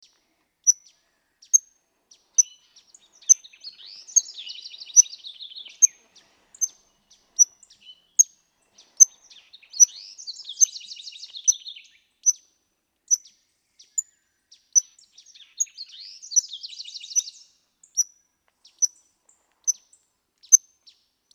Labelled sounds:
Blue-throated Mountaingem (Lampornis clemenciae)
- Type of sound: song
- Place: Cerro Lucero, San Luis Potosí, Mexico
- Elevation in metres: 2100
- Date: 2016-06-07 07:10
- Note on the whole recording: 'seet song' and complex song from the same bird as in XC330606